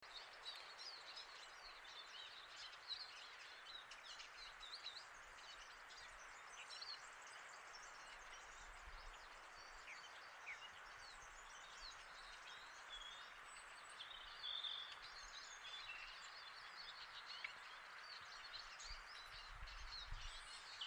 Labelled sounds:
Eurasian Siskin (Spinus spinus)
- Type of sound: song
- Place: Parque do Bom Jesus (near Braga), Braga, Braga, Portugal
- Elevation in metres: 400
- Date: 2017-02-21 11:39